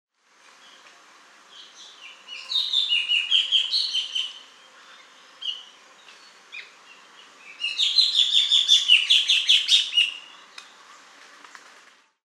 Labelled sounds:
Square-tailed Bulbul (Hypsipetes ganeesa)
- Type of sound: call
- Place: Deshadan Mountain Resort, Munnar, Idukki County, Kerala, India
- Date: 2017-04-14 17:00